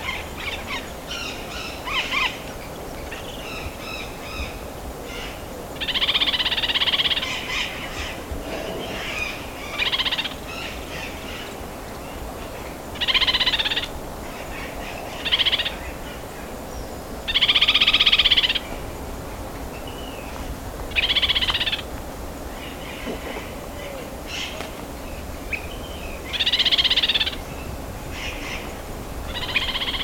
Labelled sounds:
Suiriri Flycatcher (Suiriri suiriri)
- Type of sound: song